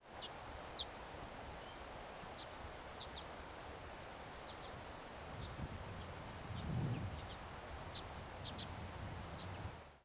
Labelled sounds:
Lesser Redpoll (Acanthis cabaret)
- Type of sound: flight call
- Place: Gäfner Höhe, Laterns, Vorarlberg, Austria
- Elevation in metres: 1800
- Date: 2021-10-20 09:15